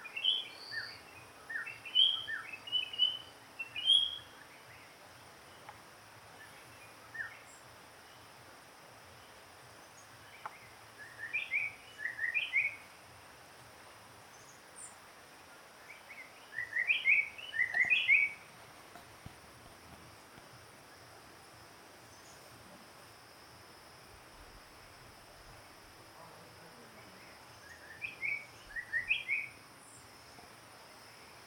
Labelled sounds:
Rüppell's Robin-Chat (Cossypha semirufa)
- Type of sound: song